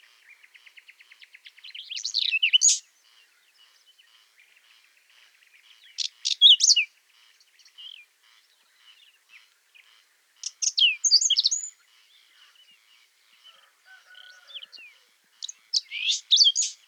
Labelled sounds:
Whinchat (Saxicola rubetra)
- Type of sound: song
- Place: Soulaire-et-Bourg, Maine-et-Loire, Pays de la Loire, France
- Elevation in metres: 20
- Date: 2019-05-26 04:00